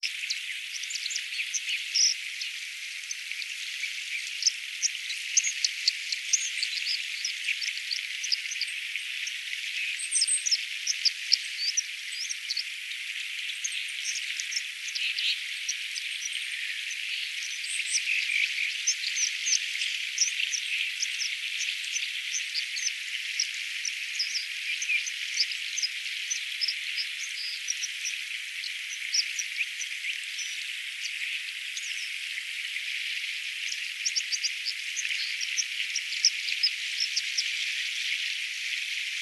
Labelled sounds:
White-throated Dipper (Cinclus cinclus)
- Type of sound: song
- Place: Augsburg, Lech km 47, 0--km 50, 4, Germany
- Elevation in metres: 500
- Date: 2013-11-21 09:30
- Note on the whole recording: bird was perched at the other side of river Lech - 50 m distance